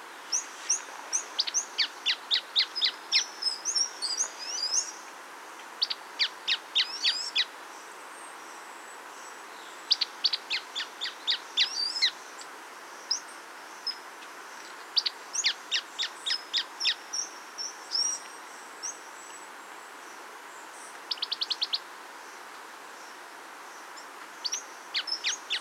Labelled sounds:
White-throated Tyrannulet (Mecocerculus leucophrys)
- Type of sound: dawn song